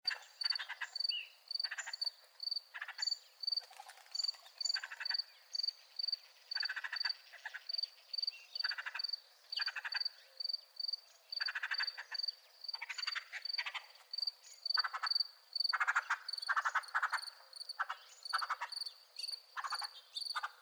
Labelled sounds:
Curve-billed Thrasher (Toxostoma curvirostre)
- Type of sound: call
- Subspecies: celsum
- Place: Portal, Arizona, United States
- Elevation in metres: 1400
- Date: 2012-07-10 07:55
- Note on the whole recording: interaction calls among three birds; much harsh chatter, then after 0:58 some very soft, high interactions; sudden explosion over-recorded; more chatter; interval shortened at 1:58; bad powerline interference filtered